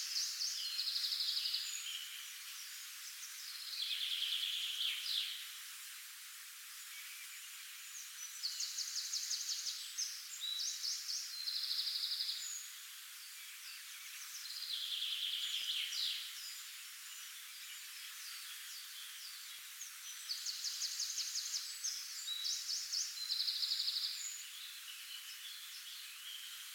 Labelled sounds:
Eurasian Wren (Troglodytes troglodytes)
- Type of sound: song